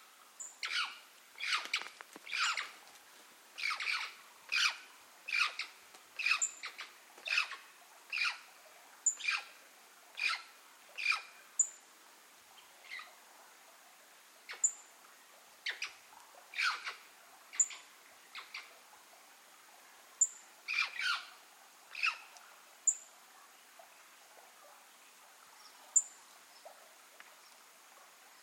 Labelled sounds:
Black-throated Magpie-Jay (Calocitta colliei)
- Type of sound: call